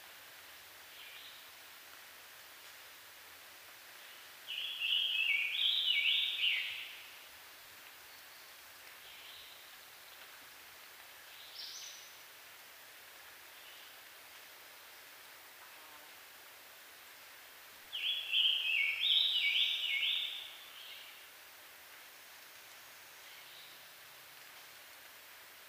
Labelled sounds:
Scarlet Tanager (Piranga olivacea)